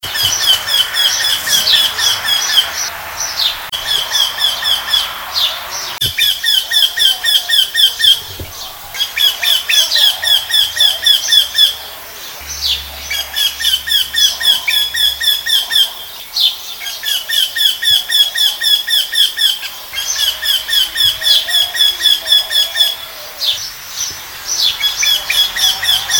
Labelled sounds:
Eurasian Wryneck (Jynx torquilla)
- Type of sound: song
- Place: Yahyalı, Yahyalı, Kayseri, Turkey
- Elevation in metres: 1200
- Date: 2017-06-23 12:00